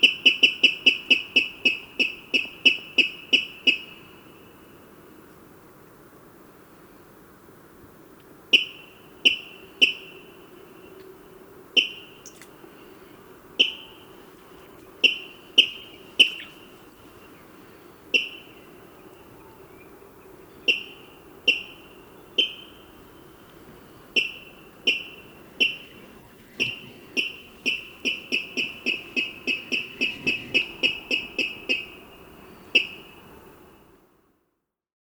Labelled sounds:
Water Rail (Rallus aquaticus)
- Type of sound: song